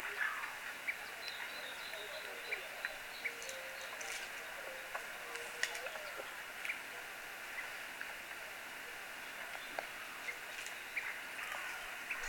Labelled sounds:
Hispaniolan Pewee (Contopus hispaniolensis)
- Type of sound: call
- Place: Zapotén, Independencia, Dominican Republic
- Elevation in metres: 1400
- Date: 2012-03-19
- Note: Very faint calls in response to a generic pewee call that I whistled